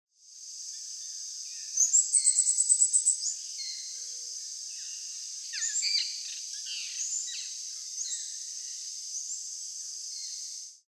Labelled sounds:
Andaman Flowerpecker (Dicaeum virescens)
- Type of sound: call, song
- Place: Road to Chidya Tapu, South Andaman County, Andaman and Nicobar Islands, India
- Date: 2017-04-25 7:00